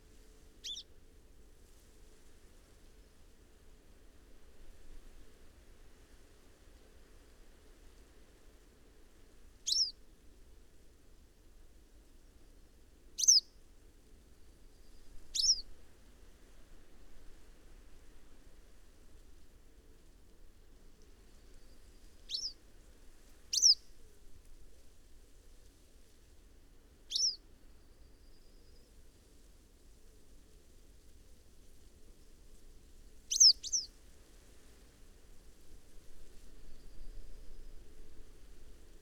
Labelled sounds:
Western Yellow Wagtail (Motacilla flava)